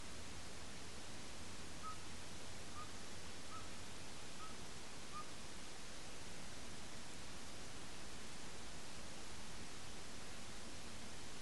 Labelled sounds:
Golden Eagle (Aquila chrysaetos)
- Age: adult
- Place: Umeå, Umeå Municipality, Västerbottens län, Sweden
- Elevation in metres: 10
- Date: 2023-04-06 05:30
- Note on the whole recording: Five series of unmodified calls of unknown function (from an adult of unknown sex), but resembling calls interpreted as contact calls (see XC842200; updated), also going over into a such call in the end of the 5th series of calls. Recording made during the eagles’ assumed incubation period. Territory code: Ume02AC; coordinates given are not for that site but for the center of Umeå municipality. The recording was made within <100 m from the nest; recorder being deployed in October 2022 with delayed start date until 15 February 2023. Habitat: small hill with coniferous forest of pine (Pinus sylvestris) and spruce (Picea abies), altidude: approx. 290 m asl